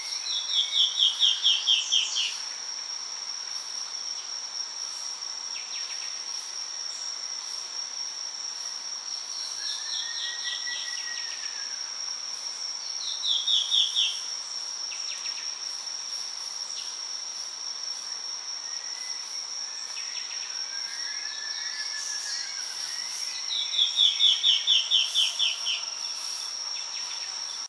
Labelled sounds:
Star-throated Antwren (Rhopias gularis)
- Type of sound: song